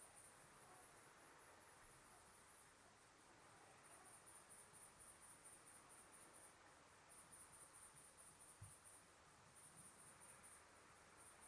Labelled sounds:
Brant Goose (Branta bernicla)
- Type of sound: nocturnal flight call